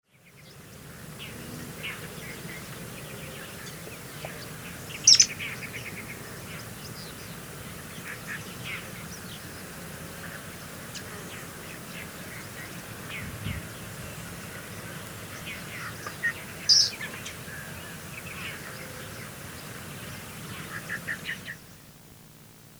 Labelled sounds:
Tumbesian Tyrannulet (Phaeomyias tumbezana)
- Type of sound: call
- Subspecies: tumbezana
- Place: Guayas: 3 km E Pacoa Beach, Ecuador
- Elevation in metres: 10
- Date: 2002-03-10 10:55